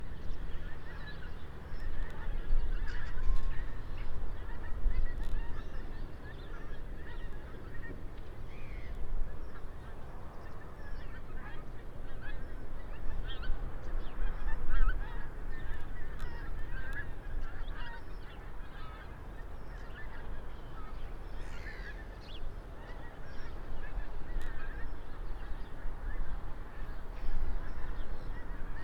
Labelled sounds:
Pink-footed Goose (Anser brachyrhynchus)
- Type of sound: call, flight call
- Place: Amble, Northumberland, England, United Kingdom
- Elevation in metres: 0
- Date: 2016-11-15 07:24
- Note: Pink-footed geese calls ... not filtered ... parabolic ... background noise